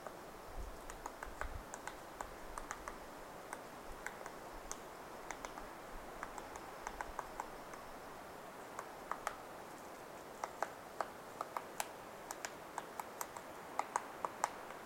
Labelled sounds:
Eurasian Three-toed Woodpecker (Picoides tridactylus)